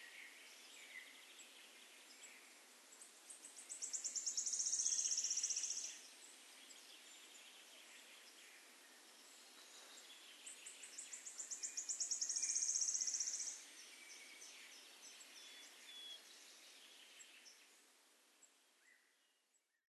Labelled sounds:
Greater Spotted Eagle (Clanga clanga)
- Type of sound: call